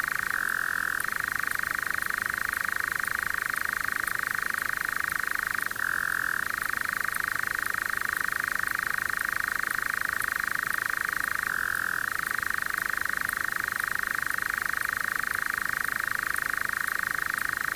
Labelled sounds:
European Nightjar (Caprimulgus europaeus)
- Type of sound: song